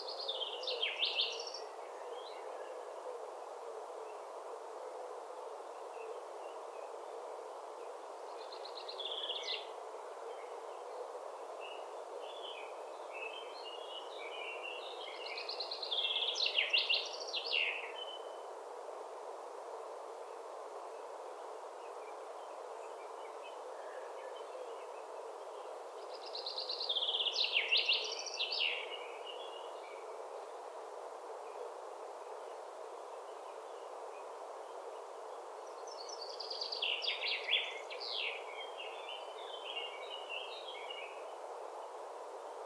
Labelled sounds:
Common Chaffinch (Fringilla coelebs)
- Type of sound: song